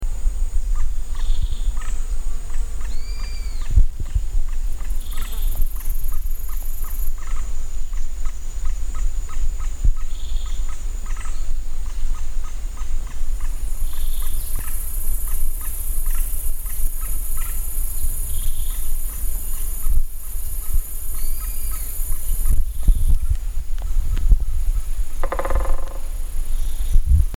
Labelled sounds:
Guayaquil Woodpecker (Campephilus gayaquilensis)
- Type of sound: call, drumming
- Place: Humedal del Yalare, Esmeraldas, Ecuador
- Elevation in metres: 50
- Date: 2003-05-03